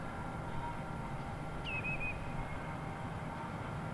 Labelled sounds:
Common Redshank (Tringa totanus)
- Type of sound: flight call, nocturnal flight call
- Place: Mecklenburg-Vorpommern (near Greifswald), Mecklenburg-Vorpommern, Germany
- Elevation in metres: 0
- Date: 2018-08-14 22:30